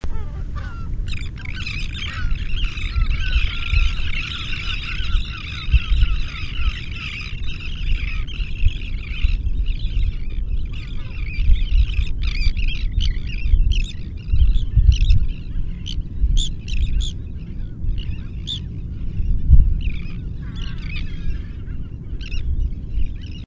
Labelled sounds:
Elegant Tern (Thalasseus elegans)
- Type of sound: call
- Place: desembocadura del rio Maipo, Chile
- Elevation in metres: 0
- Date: 2006-04-16
- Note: flying flock of 60 ind